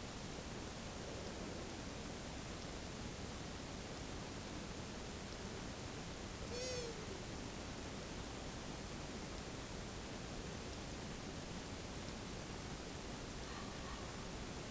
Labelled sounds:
Long-eared Owl (Asio otus)
- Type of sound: song